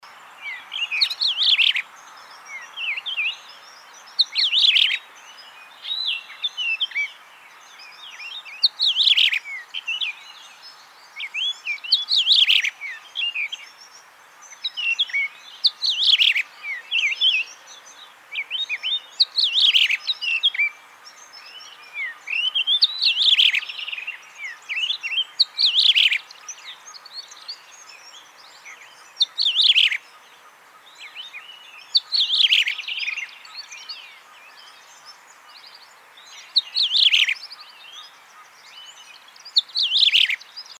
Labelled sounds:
Levaillant's Cisticola (Cisticola tinniens)
- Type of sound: song
- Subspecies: elegans
- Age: adult
- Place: Kirstenbosch Botanical Garden, Cape Town, Western Cape, South Africa
- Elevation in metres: 130
- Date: 2019-10-17 07:04